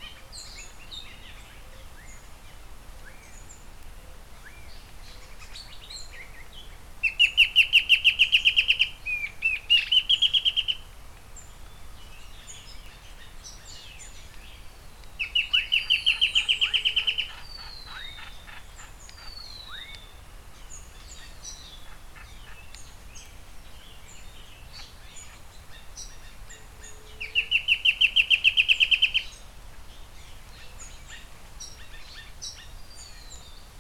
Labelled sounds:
Dusky Antbird (Cercomacroides tyrannina)
- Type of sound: song